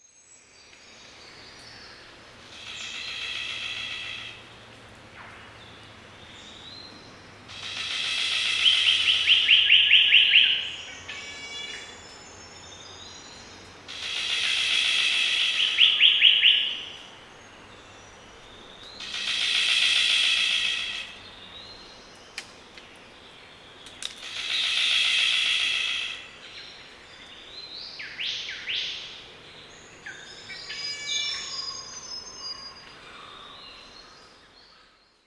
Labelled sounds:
Golden Bowerbird (Prionodura newtoniana)
- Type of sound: song
- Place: Mount Hypipamee NP, Atherton Tableland Qld, Australia
- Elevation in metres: 1000
- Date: 2013-11-21 09:00
- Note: Advertising call made with male perched near to bower